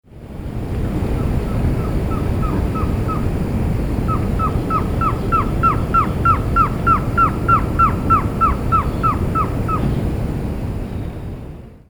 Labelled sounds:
Surucua Trogon (Trogon surrucura)
- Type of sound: song
- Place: Serra da Cantareira State Park. São Paulo, Brazil
- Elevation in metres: 800
- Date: 1998-08-01 08:00
- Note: bird singing in the forest